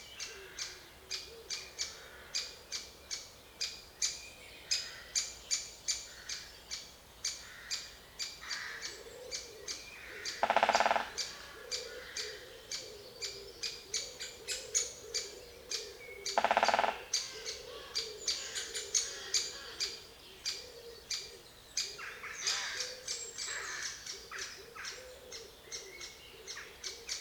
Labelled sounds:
Great Spotted Woodpecker (Dendrocopos major)
- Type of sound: begging call, call, drumming, flight call
- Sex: female, male
- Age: juvenile
- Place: Ryedale District (near West Heslerton), North Yorkshire, England, United Kingdom
- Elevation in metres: 170
- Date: 2014-06-13 06:25